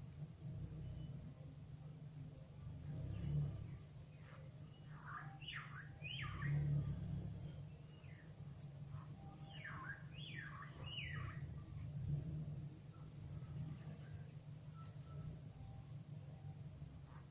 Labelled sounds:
Satin Bowerbird (Ptilonorhynchus violaceus)
- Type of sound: song